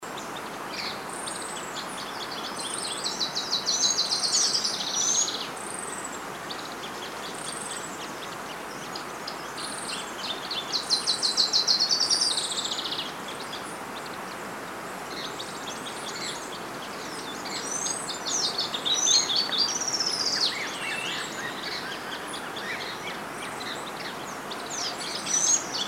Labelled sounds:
Black-crested Warbler (Myiothlypis nigrocristata)
- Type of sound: song
- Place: Antioquia: Páramo de Frontino, Colombia
- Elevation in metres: 3150
- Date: 2004-08-13 05:59
- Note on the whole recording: Tape ref. A 255-260